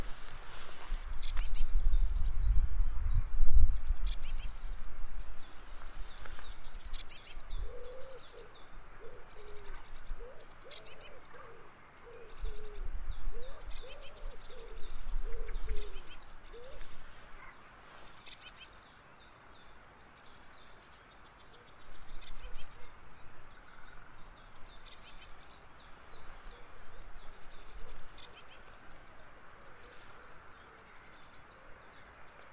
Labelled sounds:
Eurasian Blue Tit (Cyanistes caeruleus)
- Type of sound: song
- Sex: male
- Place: Peine (near Edemissen), Niedersachsen, Germany
- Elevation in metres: 60
- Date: 2021-04-02 07:35
- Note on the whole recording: Bird changes song type after 01:40 unusual type to the "normal" type of song. No modification of recording